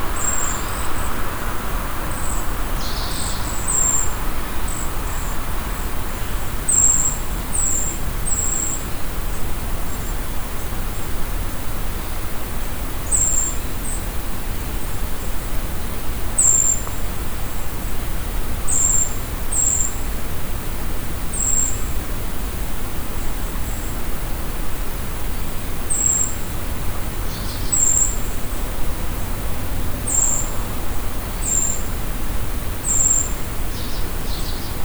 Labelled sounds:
Golden-crowned Kinglet (Regulus satrapa)
- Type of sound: call
- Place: UBC campus, north shore, Vancouver, BC, Canada
- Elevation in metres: 50
- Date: 2009-07-29 7:00